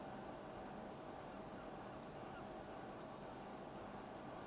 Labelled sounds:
Common Sandpiper (Actitis hypoleucos)
- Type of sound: call, flight call, nocturnal flight call
- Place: Filey, North Yorkshire, England, United Kingdom
- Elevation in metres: 50
- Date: 2023-04-17 03:15